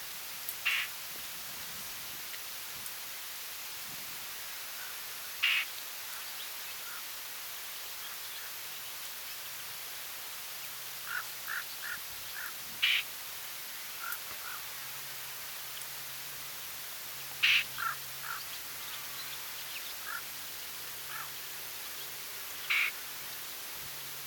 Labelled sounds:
Common Whitethroat (Curruca communis)
- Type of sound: alarm call
- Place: Mala Mlaka, City of Zagreb, Croatia
- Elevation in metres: 110
- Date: 2023-08-27 09:45